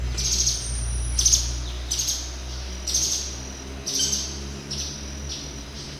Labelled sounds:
Streaked Spiderhunter (Arachnothera magna)
- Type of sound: call
- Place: Fraser's Hill, Pahang, Malaysia
- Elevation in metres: 1200
- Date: 2012-10-26 08:30